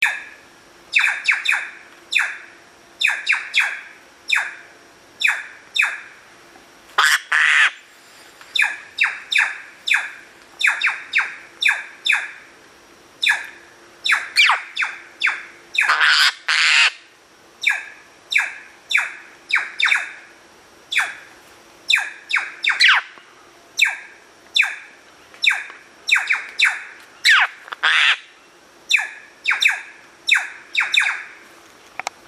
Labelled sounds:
Plush-crested Jay (Cyanocorax chrysops)
- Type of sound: alarm call, call
- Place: Borebi, São Paulo, Brazil
- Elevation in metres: 700
- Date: 2013-05-07 09:00